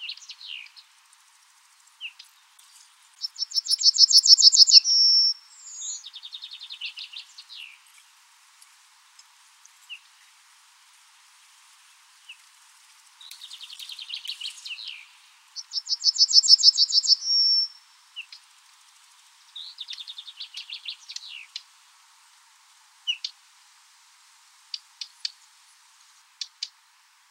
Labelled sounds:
Whinchat (Saxicola rubetra)
- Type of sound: call